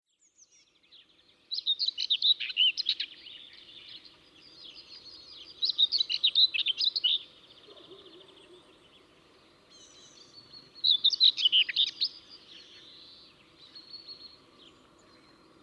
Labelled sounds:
Common Whitethroat (Curruca communis)
- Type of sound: song
- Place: Vehmaa, Vakka-Suomi, Finland
- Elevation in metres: 30
- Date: 2007-07-02 06:00